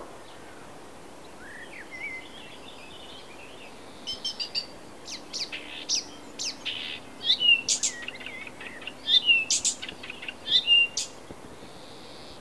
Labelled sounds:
Blyth's Reed Warbler (Acrocephalus dumetorum)